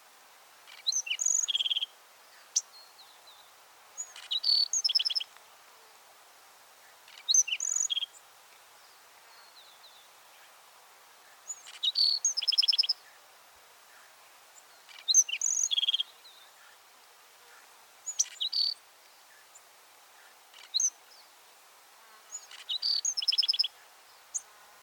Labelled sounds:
Black-throated Sparrow (Amphispiza bilineata)
- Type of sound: song